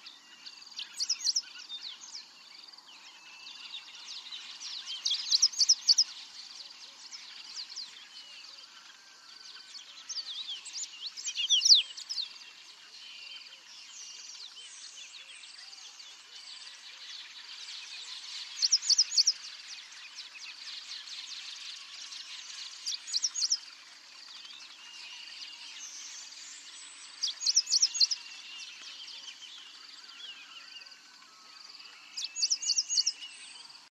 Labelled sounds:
Yellow-fronted Canary (Crithagra mozambica)
- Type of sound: song